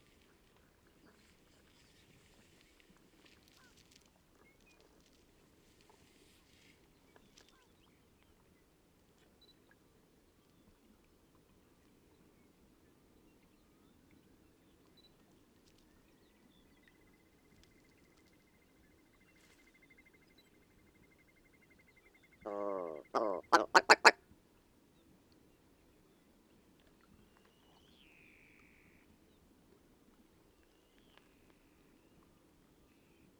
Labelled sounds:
Willow Ptarmigan (Lagopus lagopus)